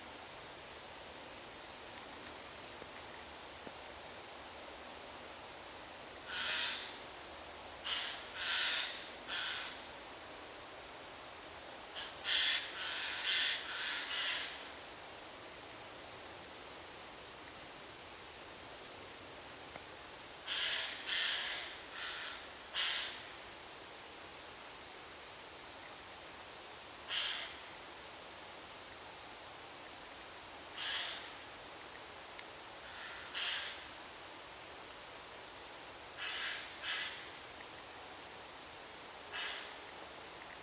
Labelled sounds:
Eurasian Jay (Garrulus glandarius)
- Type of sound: call